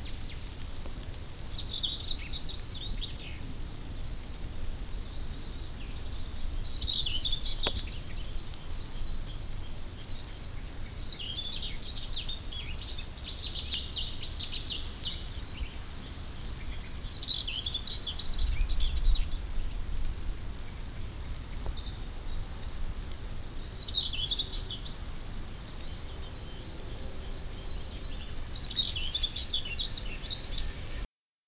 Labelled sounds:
Common Whitethroat (Curruca communis)
- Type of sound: song